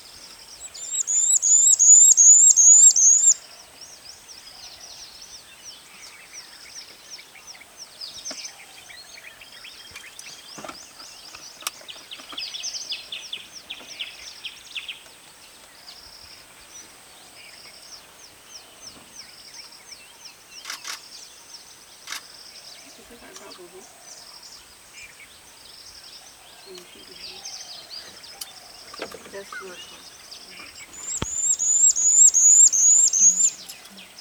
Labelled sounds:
Jerdon's Bush Lark (Mirafra affinis)
- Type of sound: song
- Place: Yala National Park, Sri Lanka
- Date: 2022-03-01 07:14